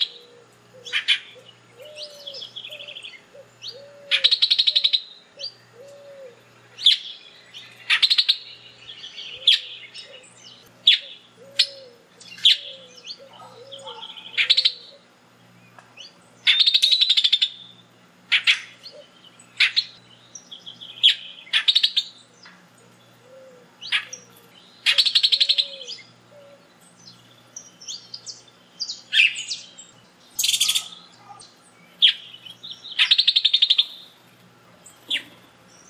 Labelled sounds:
Variable Oriole (Icterus pyrrhopterus)
- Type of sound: song